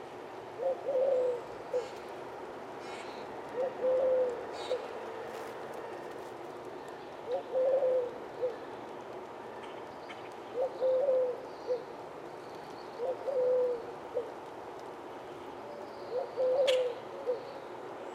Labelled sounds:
Eurasian Collared Dove (Streptopelia decaocto)